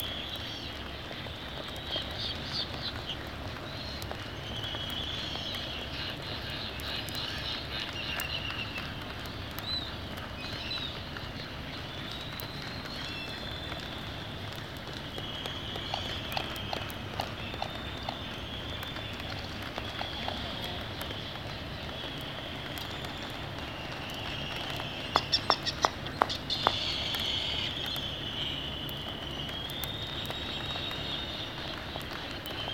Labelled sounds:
Laysan Albatross (Phoebastria immutabilis)